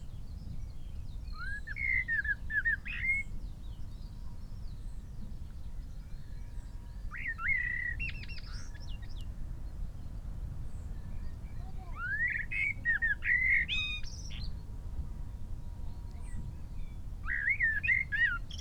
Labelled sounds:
Common Blackbird (Turdus merula)
- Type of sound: song